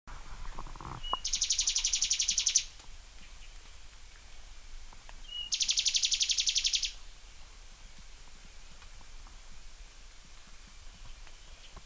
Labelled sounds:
Cinnamon Bracken Warbler (Bradypterus cinnamomeus)
- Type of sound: song
- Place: Kinigi, Volcanoes NP, NW Rwanda, Rwanda
- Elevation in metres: 2700
- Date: 2013-11-10 09:18